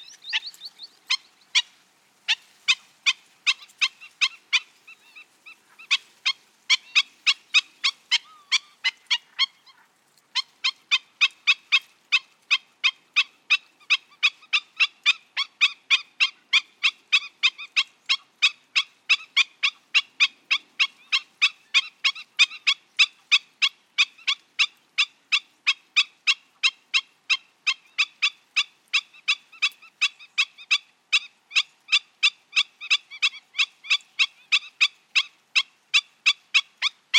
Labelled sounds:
Black-winged Stilt (Himantopus himantopus)
- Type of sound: call